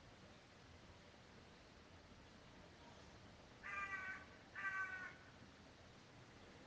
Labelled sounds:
Hooded Crow (Corvus cornix)
- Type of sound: call
- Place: Berlin, Berlin, Germany
- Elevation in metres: 60
- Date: 2021-06-23 14:05
- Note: Samsung S8 – recording not modified. Habitat: House gardens